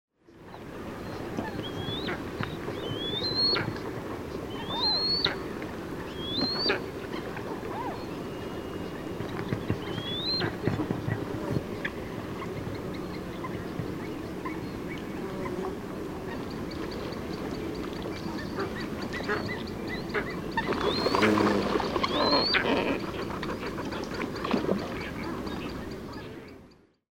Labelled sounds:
Steppe Eagle (Aquila nipalensis)
- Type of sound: call
- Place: Keoladeo National Park, Bharatpur, Rajasthan, India
- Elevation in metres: 170
- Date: 2019-02-19 11:15